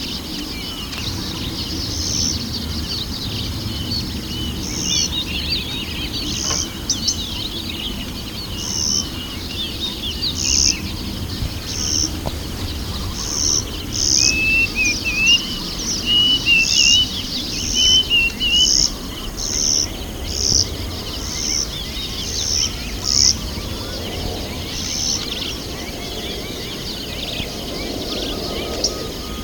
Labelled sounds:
Baikal Bush Warbler (Locustella davidi)
- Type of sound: song
- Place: Lat Krabang, Thailand
- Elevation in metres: 0
- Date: 2019-04-30 08:30